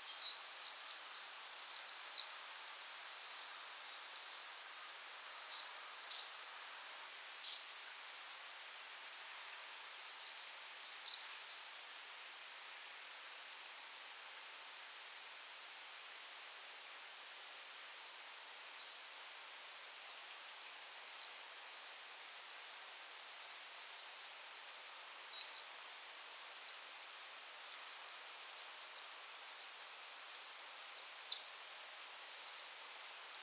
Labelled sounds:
Common Swift (Apus apus)
- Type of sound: flight call